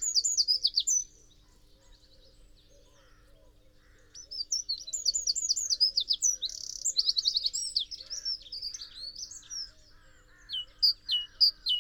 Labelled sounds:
Great Tit (Parus major)